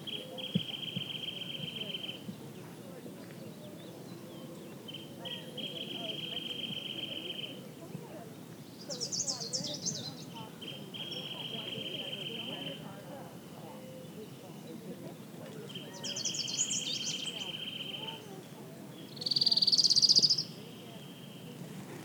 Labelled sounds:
Orange-crowned Warbler (Leiothlypis celata)
- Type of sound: song